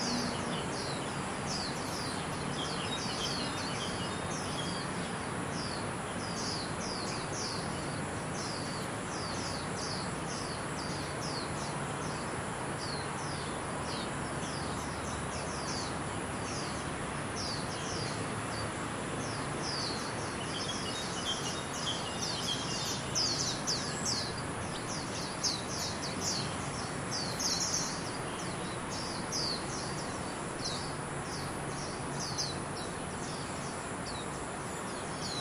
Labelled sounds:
Swinhoe's White-eye (Zosterops simplex)
- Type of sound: call